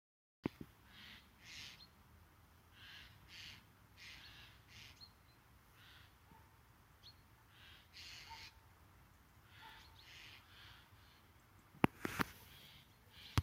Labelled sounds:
Eurasian Jay (Garrulus glandarius)
- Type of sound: call
- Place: Arezzo, Province of Arezzo, Tuscany, Italy
- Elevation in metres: 260
- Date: 2023-01-15 11:00